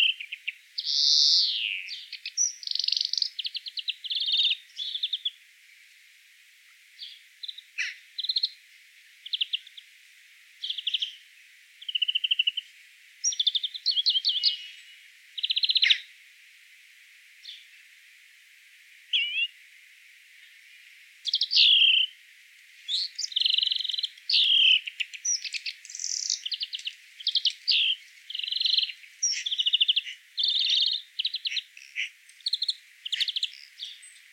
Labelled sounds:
European Greenfinch (Chloris chloris)
- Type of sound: song